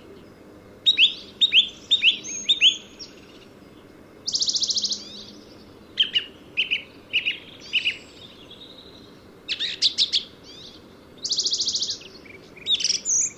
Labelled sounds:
Song Thrush (Turdus philomelos)
- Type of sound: song